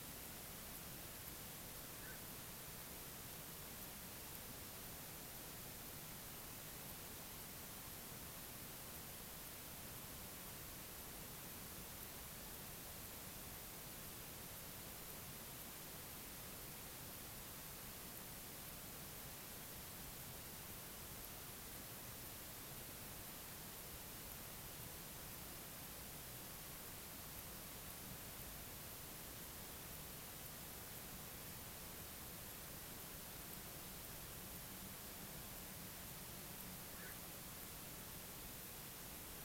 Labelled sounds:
Black-crowned Night Heron (Nycticorax nycticorax)
- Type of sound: nocturnal flight call
- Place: EIN Alta Garrotxa - Cingles de Gitarriu, Spain
- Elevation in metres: 1000
- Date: 2020-09-03 01:13
- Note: NFCGarrotxa2020. AM5. No sound filtering or any other modifications. Habitat: Mountain pass in open mixed eurosiberian forest